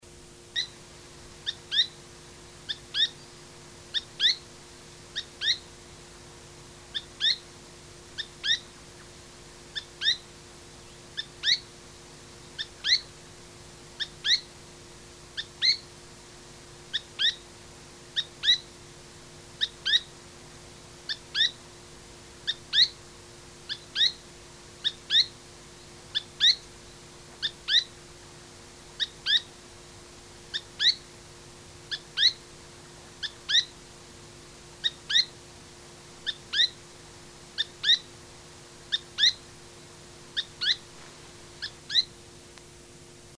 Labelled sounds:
Apurimac Spinetail (Synallaxis courseni)
- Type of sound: song
- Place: Apurimac: Bosque Ampay, Peru
- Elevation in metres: 3400
- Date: 1983-12-08